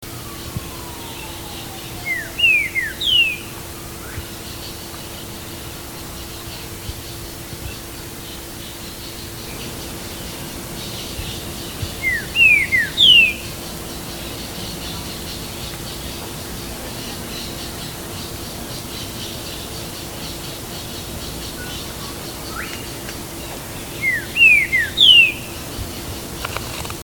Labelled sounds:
Streaked Saltator (Saltator striatipectus)
- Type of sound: song
- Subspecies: flavidicollis
- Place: Cerro Blanco Reserva, Guayas, Ecuador
- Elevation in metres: 25
- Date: 1997-02-27 08:15